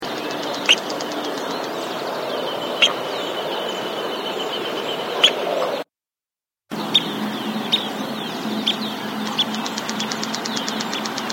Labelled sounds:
Andean Coot (Fulica ardesiaca)
- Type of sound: call
- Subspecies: ardesiaca
- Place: Bolivia Laguna Alalay, Cochabamba, Bolivia
- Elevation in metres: 2600
- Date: 1997-03-17 6:00